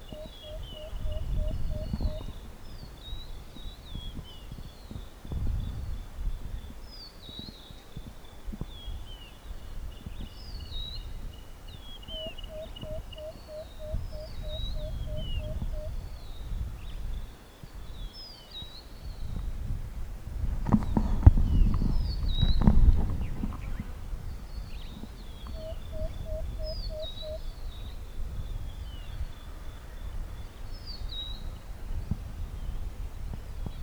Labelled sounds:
Acacia Pied Barbet (Tricholaema leucomelas)
- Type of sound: call